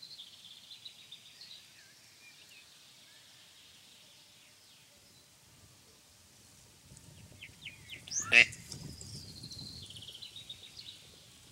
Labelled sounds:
Gadwall (Mareca strepera)
- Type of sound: call